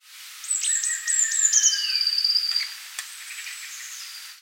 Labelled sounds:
Eurasian Blue Tit (Cyanistes caeruleus)
- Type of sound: call
- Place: Karlsruhe (near Eggenstein-Leopoldshafen), Karlsruhe, Baden-Württemberg, Germany
- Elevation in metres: 100
- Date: 2018-12-27 08:30